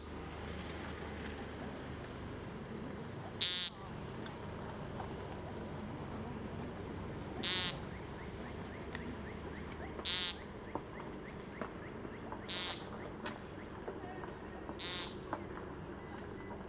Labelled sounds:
American Woodcock (Scolopax minor)
- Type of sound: song